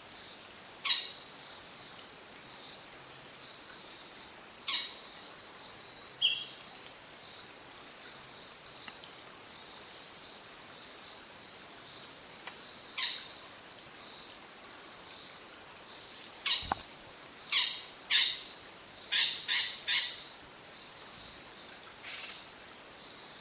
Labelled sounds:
Altamira Oriole (Icterus gularis)
- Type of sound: call